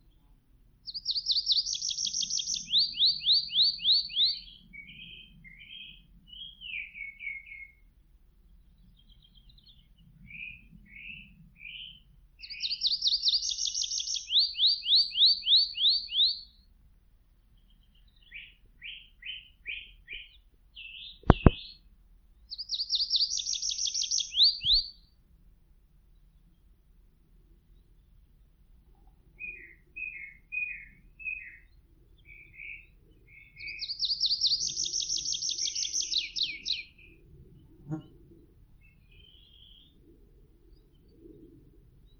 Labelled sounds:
Tree Pipit (Anthus trivialis)
- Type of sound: song